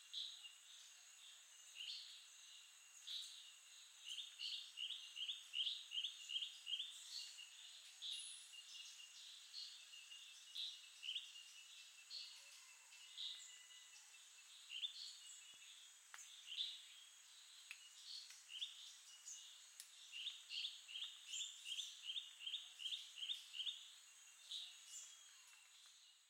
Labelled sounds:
Sharpe's Apalis (Apalis sharpii)
- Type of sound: song